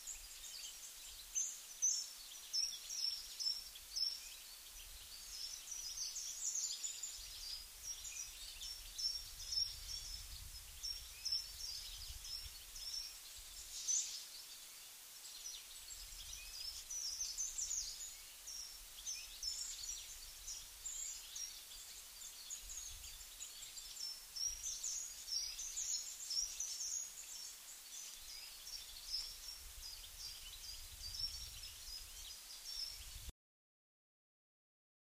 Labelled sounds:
Short-toed Treecreeper (Certhia brachydactyla)